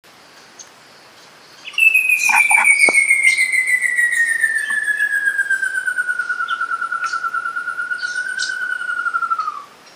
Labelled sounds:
Slaty Bristlefront (Merulaxis ater)
- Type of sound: song
- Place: Trilha dos Tucanos, Tapirai, São Paulo, Brazil
- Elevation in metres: 750
- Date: 2018-09-08 10:12